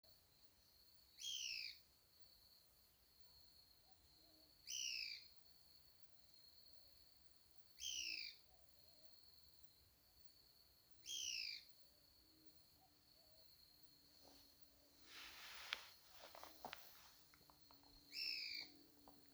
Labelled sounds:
Yungas Tody-Tyrant (Hemitriccus spodiops)
- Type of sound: song
- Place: San Juan del Oro District, Sandia Province, Puno, Peru
- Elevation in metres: 1600
- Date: 2021-10-10 07:06